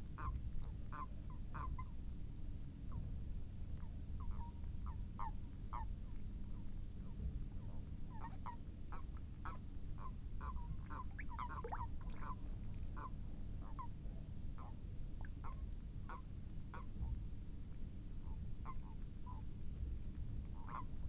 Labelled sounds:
Common Toad (Bufo bufo)
- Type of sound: advertisement call